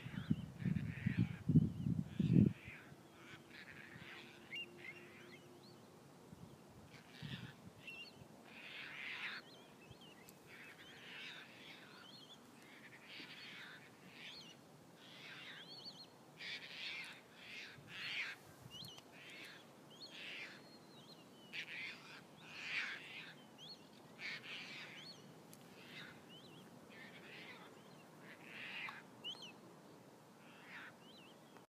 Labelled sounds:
Caspian Tern (Hydroprogne caspia)
- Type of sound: call